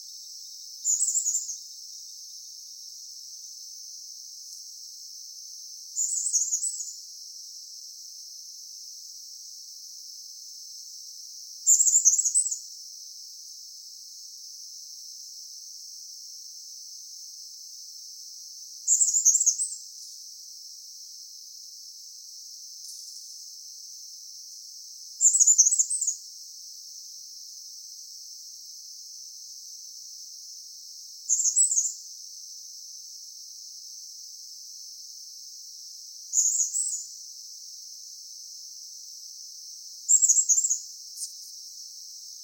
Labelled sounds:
Obscure Berrypecker (Melanocharis arfakiana)
- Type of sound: call
- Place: Menyambouw, Pegunungan Arfak, Papua Barat, Indonesia
- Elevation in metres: 800
- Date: 2017-09-11 08:30